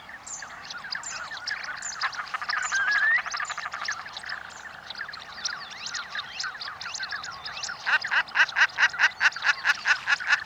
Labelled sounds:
Common Shelduck (Tadorna tadorna)
- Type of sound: song